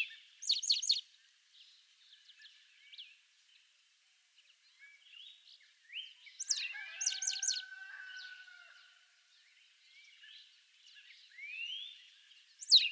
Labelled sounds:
Rusty Sparrow (Aimophila rufescens)
- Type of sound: song